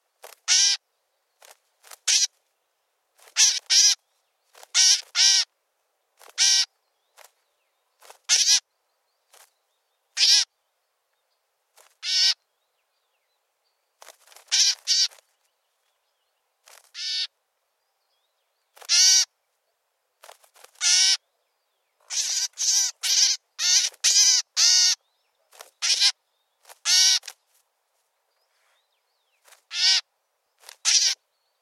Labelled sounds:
Icterine Warbler (Hippolais icterina)
- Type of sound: alarm call
- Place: Bloemendaal, Bloemendaal, North Holland, Netherlands
- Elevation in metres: 10
- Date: 2013-08-25 08:00